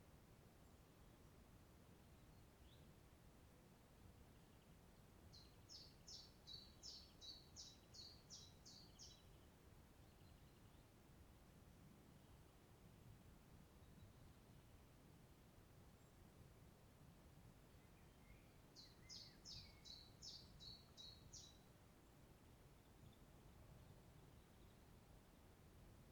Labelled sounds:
Common Chiffchaff (Phylloscopus collybita)